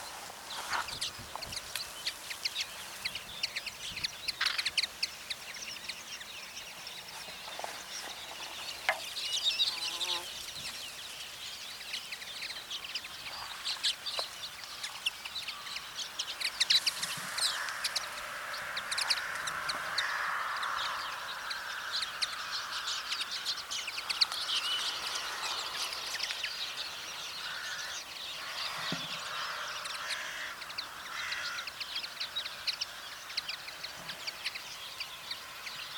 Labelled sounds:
Common Linnet (Linaria cannabina)
- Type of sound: call